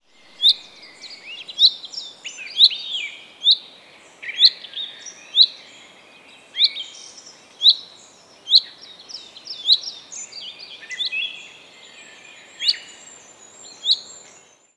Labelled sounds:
Common Chaffinch (Fringilla coelebs)
- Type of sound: alarm call
- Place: Uutela, Helsinki, Uusimaa, Finland
- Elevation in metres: 10
- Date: 2021-05-18 08:30